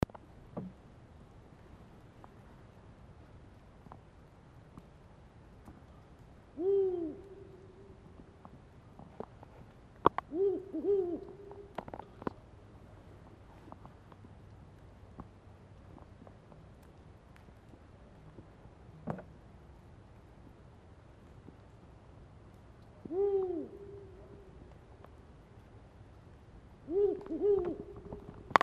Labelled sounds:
Ural Owl (Strix uralensis)
- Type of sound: song
- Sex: male
- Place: Mykolaivs'kyi district, L'vivs'ka oblast, Ukraine
- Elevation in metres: 280
- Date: 2020-02-26 20:30